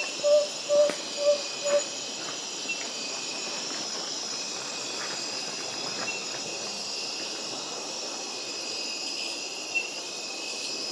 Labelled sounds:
Tawny-bellied Screech Owl (Megascops watsonii)
- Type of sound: song